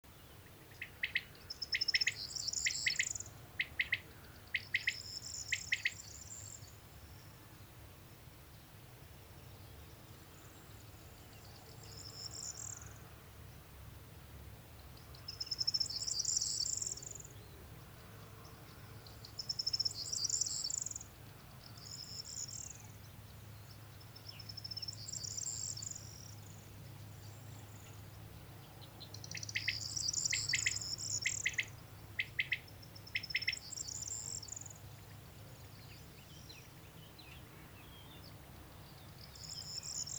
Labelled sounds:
Common Quail (Coturnix coturnix)
- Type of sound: song
- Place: Vermiosa, Figueira de Castelo Rodrigo, Guarda, Portugal
- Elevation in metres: 700
- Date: 2018-07-08 07:00